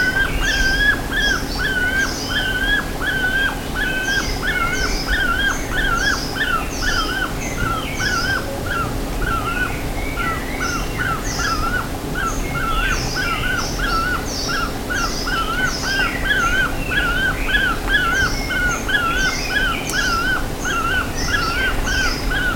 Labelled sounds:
Andean Guan (Penelope montagnii)